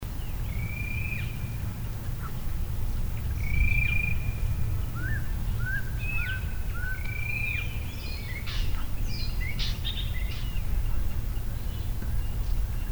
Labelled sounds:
Brubru (Nilaus afer)
- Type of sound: song
- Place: Mahove Tent Camp, Gonarezhou National Park, Zimbabwe
- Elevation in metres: 170
- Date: 2016-06-30 08:00